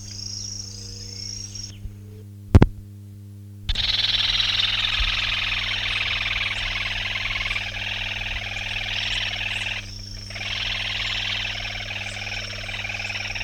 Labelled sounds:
White-throated Crake (Laterallus albigularis)
- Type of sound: song